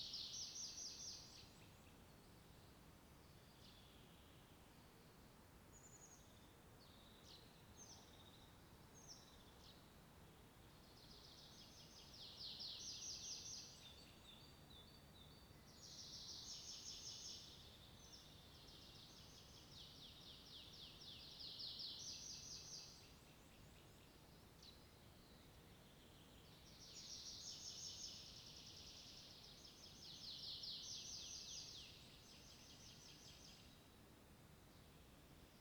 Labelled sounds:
Tree Pipit (Anthus trivialis)
- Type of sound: song